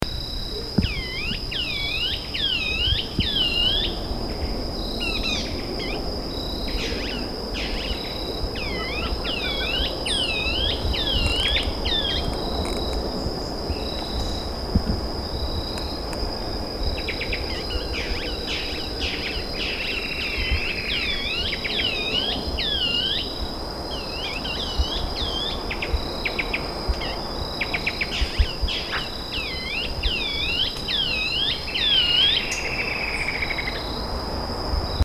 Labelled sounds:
Band-tailed Antwren (Myrmotherula urosticta)
- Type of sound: call, song
- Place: RPPN Estação Veracel, Porto Seguro-BA, Bahia, Brazil
- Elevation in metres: 80
- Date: 2022-06-28 07:00